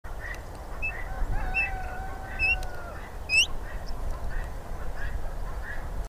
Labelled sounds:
Black-winged Kite (Elanus caeruleus)
- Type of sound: call, flight call
- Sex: female, male
- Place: espartinas, sevilla, andalucía, Spain
- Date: 2017-01-13
- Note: Pareja de elanio común en proceso de cría grabada colocando grabadoras en las atalayas de cortejo. El hábitat donde quieren establecerse consiste en una finca de olivar avandonada cerca del pueblo donde la gente va a pasear y sacar sus mascotas